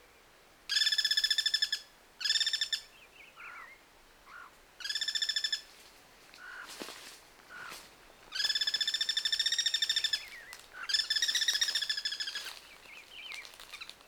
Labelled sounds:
Guira Cuckoo (Guira guira)
- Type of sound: song
- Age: adult
- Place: Est Parraga, Yacuma, Beni Department, Bolivia
- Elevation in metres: 150
- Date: 2023-08-31 09:07